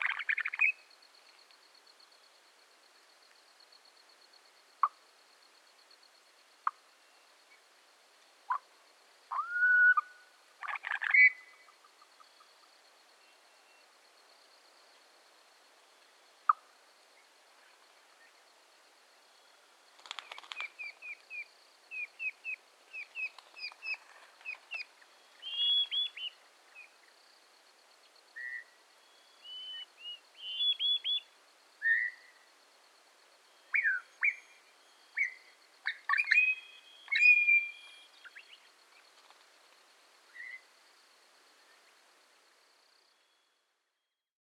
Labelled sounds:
Spiny-cheeked Honeyeater (Acanthagenys rufogularis)